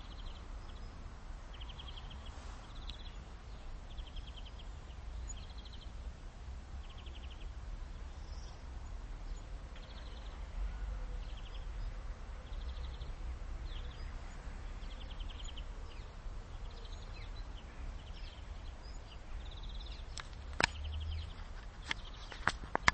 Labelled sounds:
European Greenfinch (Chloris chloris)
- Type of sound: song